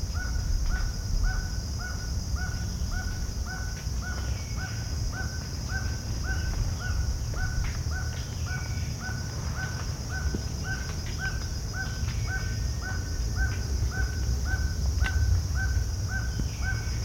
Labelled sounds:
Crimson-rumped Toucanet (Aulacorhynchus haematopygus)
- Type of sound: song